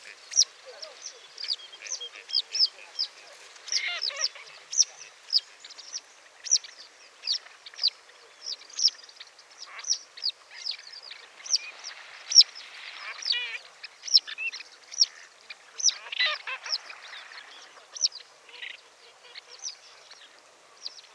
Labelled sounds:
Citrine Wagtail (Motacilla citreola)
- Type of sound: flight call
- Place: Altanteel, Zereg, Khovd, Mongolia
- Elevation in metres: 1100
- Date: 2022-10-02 09:30